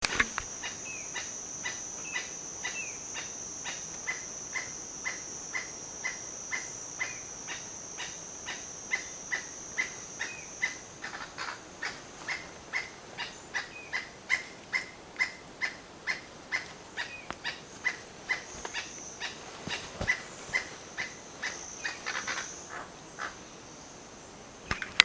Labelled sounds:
Grey-throated Toucanet (Aulacorhynchus griseigularis)
- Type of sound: song
- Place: Andes, Antioquia, Mesenia Santa Ines, Colombia
- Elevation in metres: 2450
- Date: 2014-06-14 10:00